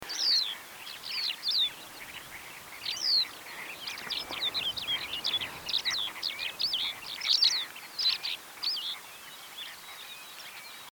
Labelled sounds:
Red-capped Lark (Calandrella cinerea)
- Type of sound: call, song
- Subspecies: saturatior
- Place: Lark Plains, nr Engikiret, Monduli, Arusha Region, Tanzania
- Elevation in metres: 1400
- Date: 2017-11-06 07:53